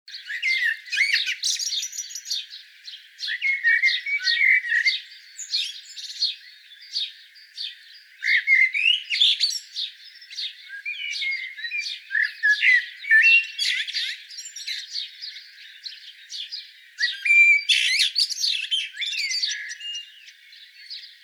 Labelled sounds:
Common Blackbird (Turdus merula)
- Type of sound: song
- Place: Gedser, Danmarksgade, Denmark
- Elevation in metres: 8
- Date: 2017-05-10 14:12
- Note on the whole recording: Filtering option 'high pass' used in Audacity. In addition, a volume increase applied. Passer species in background